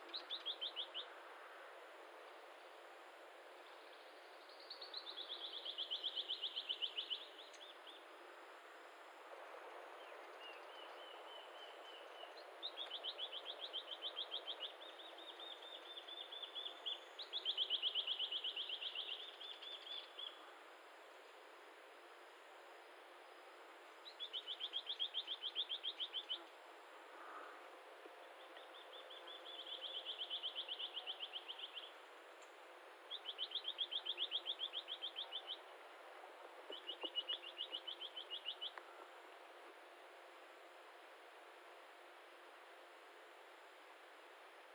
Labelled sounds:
Western Rock Nuthatch (Sitta neumayer)